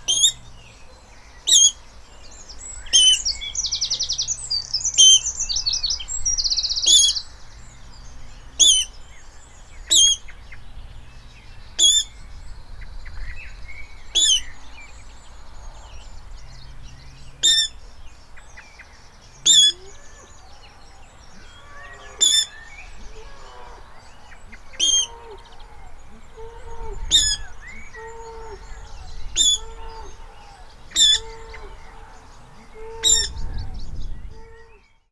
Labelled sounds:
Water Rail (Rallus aquaticus)
- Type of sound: alarm call